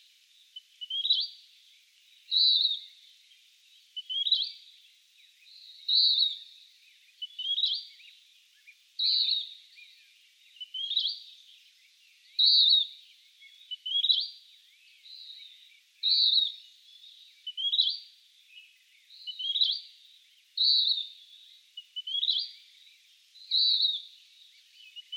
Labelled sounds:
Western Wood Pewee (Contopus sordidulus)
- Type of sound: dawn song